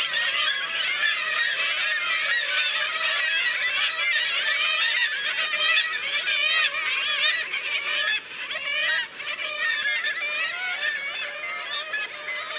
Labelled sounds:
Black-legged Kittiwake (Rissa tridactyla)
- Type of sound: call